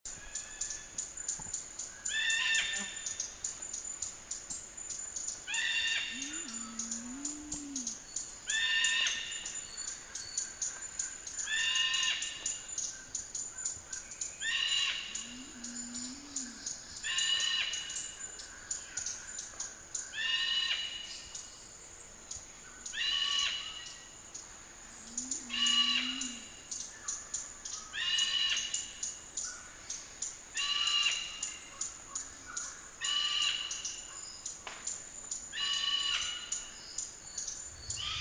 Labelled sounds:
Red-banded Flowerpecker (Dicaeum eximium)
- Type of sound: call, song
- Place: Kilu Ridge, Kimbe Bay, New Britain, Papua New Guinea
- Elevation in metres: 200
- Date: 2009-07-18 16:00
- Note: bird not seen but I am pretty sure of the ID